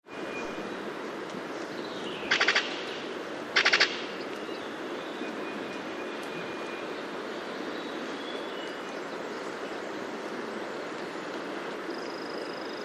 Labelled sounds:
Brown Sicklebill (Epimachus meyeri)
- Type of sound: song
- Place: Baliem Valley, Papua, Indonesia
- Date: 2009-07-18